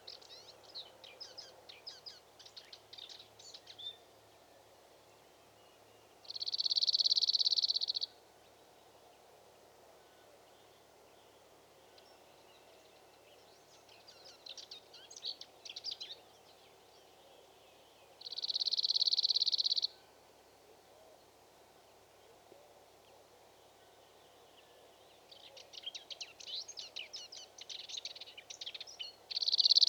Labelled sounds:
Cirl Bunting (Emberiza cirlus)
- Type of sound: song